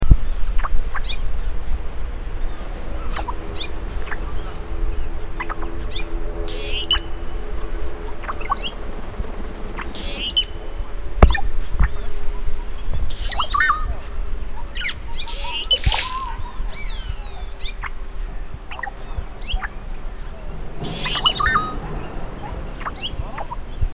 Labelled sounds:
Chestnut-headed Oropendola (Psarocolius wagleri)
- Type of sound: call
- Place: El canon del Rio Claro, Antioquia, Colombia
- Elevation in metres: 600
- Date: 2008-02-04 17:45
- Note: Mixed group of CH Oropendolas and YR Caciques. The calls on this recording are 'suggesting dripping water', according to Hilty&Brown. Well, they're right!